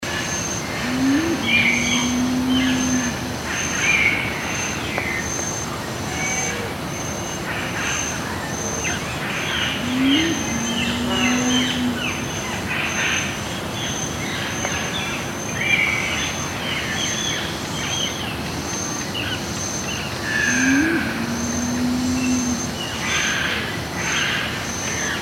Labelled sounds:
Red-knobbed Imperial Pigeon (Ducula rubricera)
- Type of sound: song
- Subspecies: rufigula
- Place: Mt Austen, Guadalcanal, Solomon Islands
- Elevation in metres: 360
- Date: 2006-12-12 07:30
- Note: Also parrots. Not seen. Tape ref. A 184-210